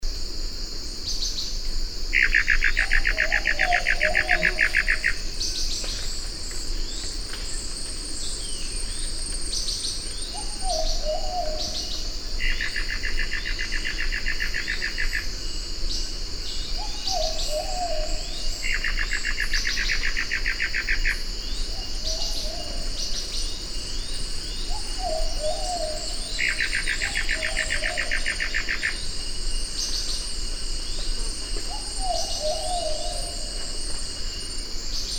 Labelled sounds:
Black Antbird (Cercomacroides serva)
- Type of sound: call
- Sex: male
- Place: Rio Javarí, AM. Reserva Natural Palmarí, Brazil
- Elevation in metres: 80
- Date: 2003-09-21 11:30
- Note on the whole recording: terra firme forest - the same bird recorded in XC89143, about ten minutes after playback - now foraging in understory with mate